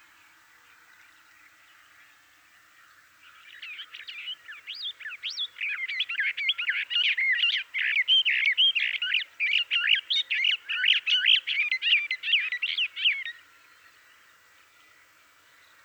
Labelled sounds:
Bendire's Thrasher (Toxostoma bendirei)
- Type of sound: song